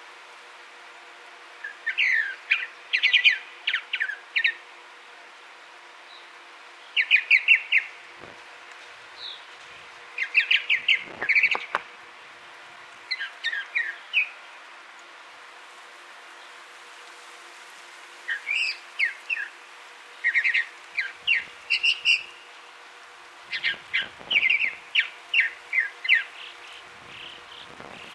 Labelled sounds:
Tropical Mockingbird (Mimus gilvus)
- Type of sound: song